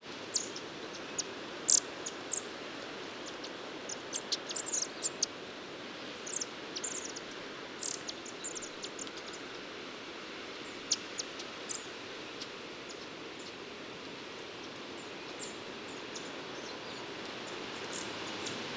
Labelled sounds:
Black-throated Bushtit (Aegithalos concinnus)
- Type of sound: call
- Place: Mount Lang Bian, Vietnam
- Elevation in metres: 1800
- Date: 2013-01-07 10:48